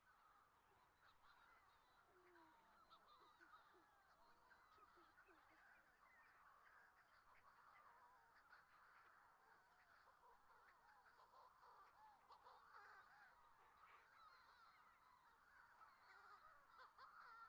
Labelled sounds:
Manx Shearwater (Puffinus puffinus)